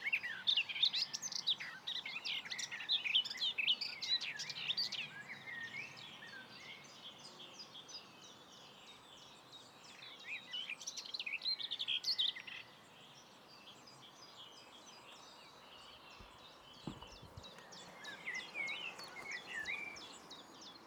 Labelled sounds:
Garden Warbler (Sylvia borin)
- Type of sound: song